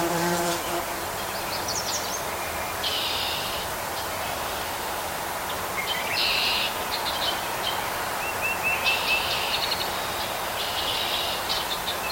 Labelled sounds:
Red-winged Blackbird (Agelaius phoeniceus)